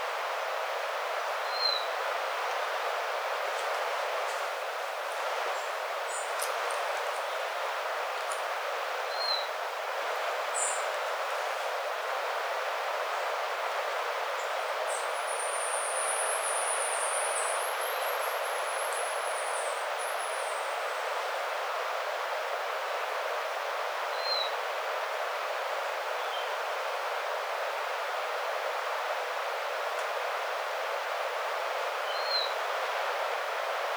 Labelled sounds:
Peruvian Antpitta (Grallaricula peruviana)
- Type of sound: song
- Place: Napo, Guacamayos ridge, Ecuador
- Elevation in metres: 2300
- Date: 2023-02-24 07:30